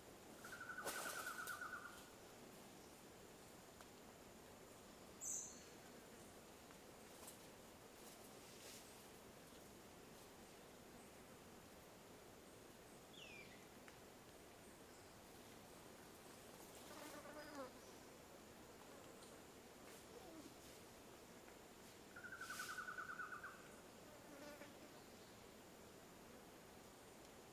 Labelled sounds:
Lance-tailed Manakin (Chiroxiphia lanceolata)